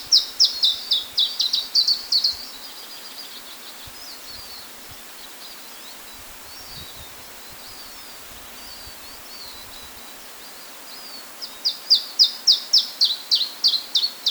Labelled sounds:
Iberian Chiffchaff (Phylloscopus ibericus)
- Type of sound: song